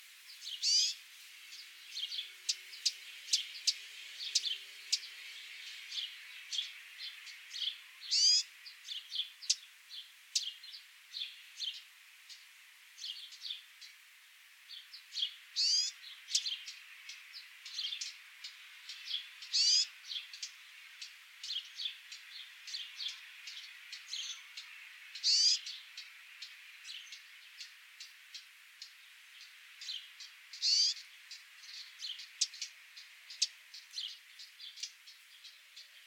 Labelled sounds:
Lesser Whitethroat (Curruca curruca)
- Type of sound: alarm call, begging call
- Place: Głogów (near Ruszowice), głogowski, Województwo dolnośląskie, Poland
- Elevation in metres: 100
- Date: 2022-06-26 13:00